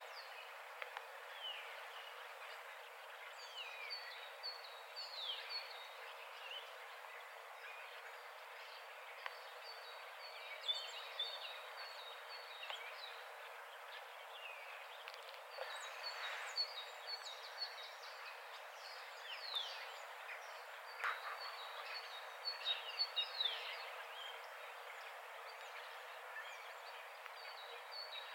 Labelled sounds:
Great Tit (Parus major)
- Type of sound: song
- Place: Bobingen / Schwettinger -in Bayern, Germany
- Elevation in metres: 516
- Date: 2021-02-20